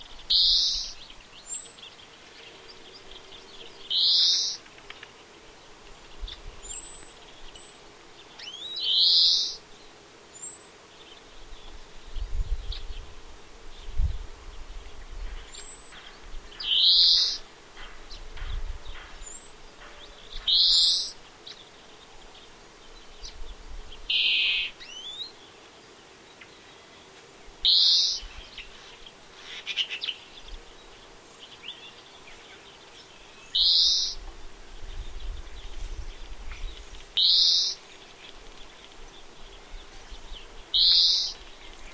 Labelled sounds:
European Greenfinch (Chloris chloris)
- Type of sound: song
- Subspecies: aurantiiventris
- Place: Fontenebro, Collado Villalba, Madrid, Spain
- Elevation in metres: 980
- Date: 2009-03-26 10:00